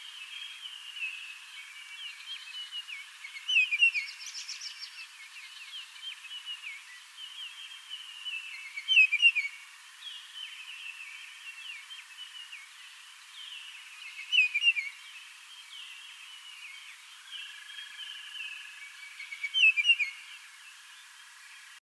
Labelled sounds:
Baltimore Oriole (Icterus galbula)
- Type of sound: song